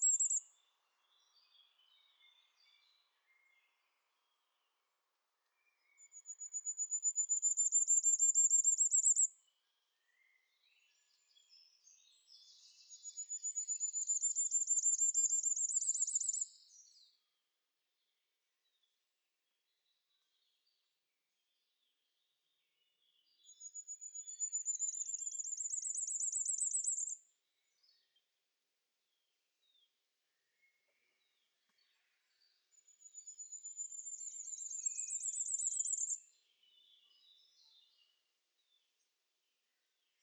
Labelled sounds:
Common Firecrest (Regulus ignicapilla)
- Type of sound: song